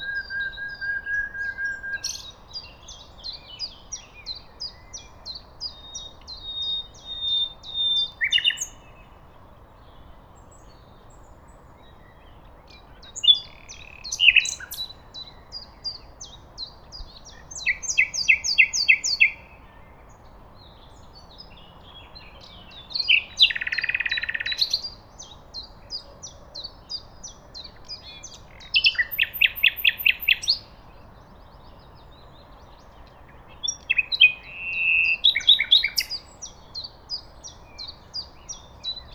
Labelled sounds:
Common Nightingale (Luscinia megarhynchos)
- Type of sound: song